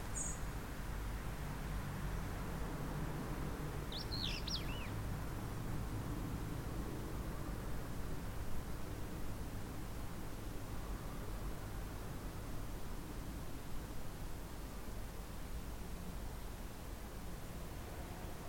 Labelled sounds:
Wallcreeper (Tichodroma muraria)
- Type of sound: song